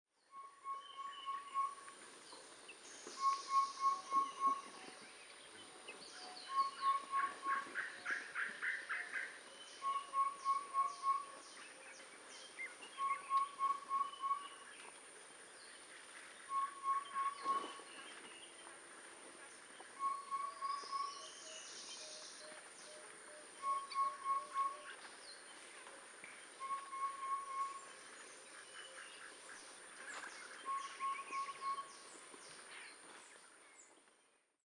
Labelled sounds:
White-spotted Flufftail (Sarothrura pulchra)
- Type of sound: song
- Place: Kakum NP, Ghana
- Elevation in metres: 140
- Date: 2017-11-06 10:50